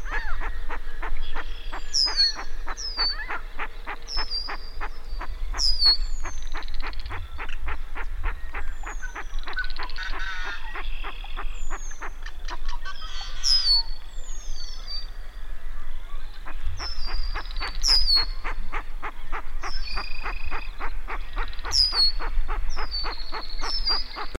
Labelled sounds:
Ring-necked Duck (Aythya collaris)
- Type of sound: call